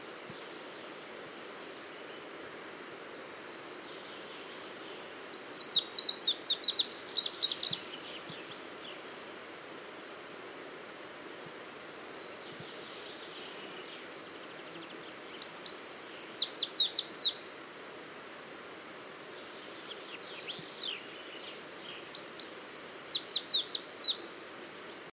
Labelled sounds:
Greenish Warbler (Phylloscopus trochiloides)
- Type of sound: song